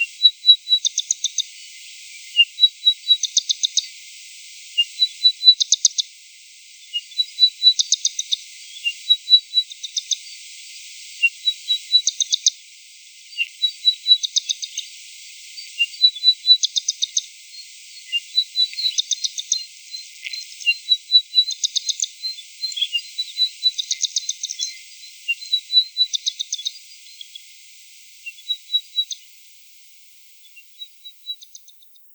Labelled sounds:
Cloud Cisticola (Cisticola textrix)
- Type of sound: song